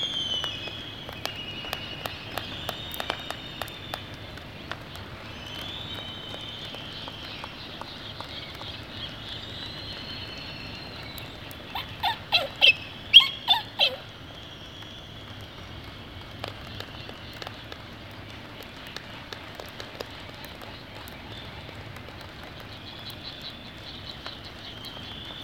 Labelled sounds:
Laysan Albatross (Phoebastria immutabilis)